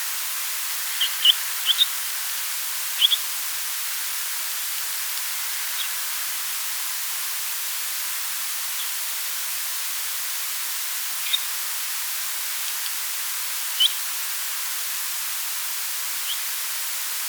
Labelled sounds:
Purple Sandpiper (Calidris maritima)
- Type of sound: nocturnal flight call
- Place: Karlsøy, Troms og Finnmark, Norway
- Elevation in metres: 0
- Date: 2020-10-04 03:00
- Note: Nocturnal recording started at 01.00 went on all night